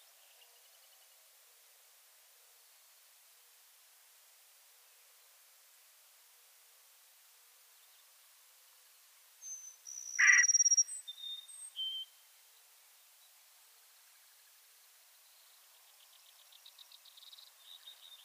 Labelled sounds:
Cassin's Sparrow (Peucaea cassinii)
- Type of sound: song